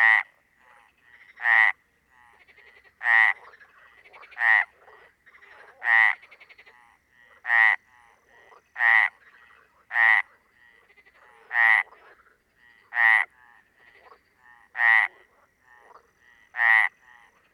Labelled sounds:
Mediterranean Tree Frog (Hyla meridionalis)
- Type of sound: advertisement call